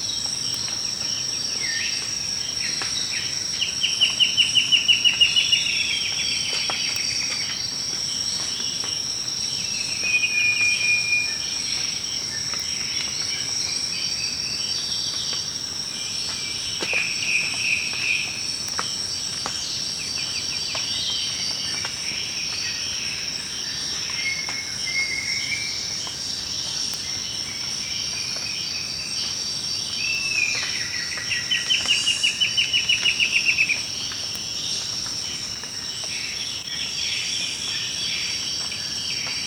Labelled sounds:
Moustached Antwren (Myrmotherula ignota)
- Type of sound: song